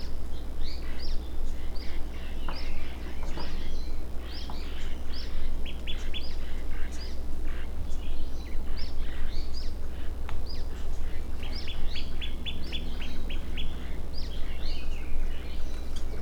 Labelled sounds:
Smoke-colored Pewee (Contopus fumigatus)
- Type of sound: call